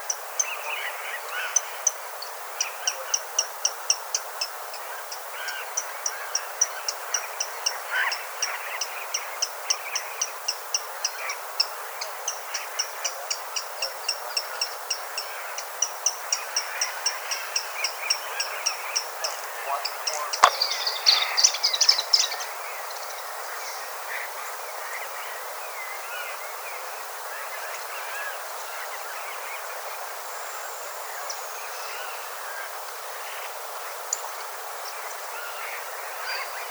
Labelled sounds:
Streak-fronted Thornbird (Phacellodomus striaticeps)